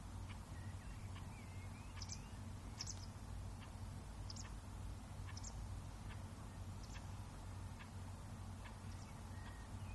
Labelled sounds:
White Wagtail (Motacilla alba)
- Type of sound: flight call
- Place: Region Hannover (near Uetze), Niedersachsen, Germany
- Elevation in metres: 50
- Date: 2021-06-28 22:04
- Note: Tascam DR-05X – recording not modified. Recorded at farmland